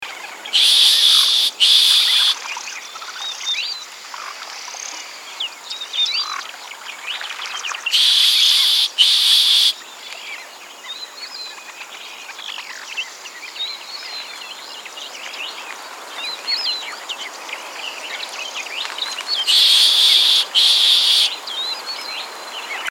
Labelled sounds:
Northern Fiscal (Lanius humeralis)
- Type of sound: call
- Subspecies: humeralis
- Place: Arusha National Park, Small Momela Lake, Arumeru, Arusha Region, Tanzania
- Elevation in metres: 1400
- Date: 2017-11-09 07:43